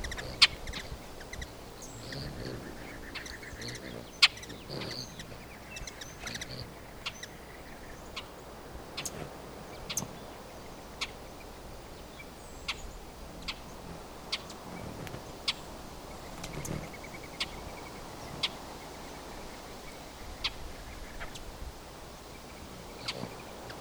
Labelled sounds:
Scott's Oriole (Icterus parisorum)
- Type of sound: call